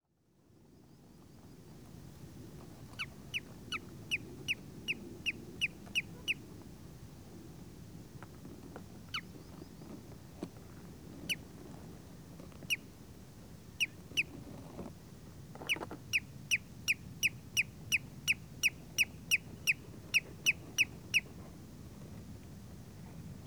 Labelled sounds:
Common Greenshank (Tringa nebularia)
- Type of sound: alarm call, call, flight call
- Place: Jiuduansha Wetland National Nature Reserve, Shanghai, China
- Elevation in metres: 0
- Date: 2023-09-07 18:39